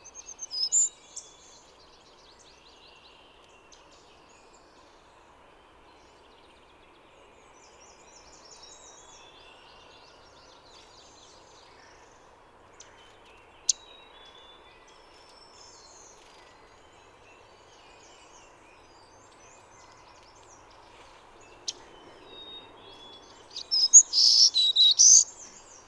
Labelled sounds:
Black-throated Green Warbler (Setophaga virens)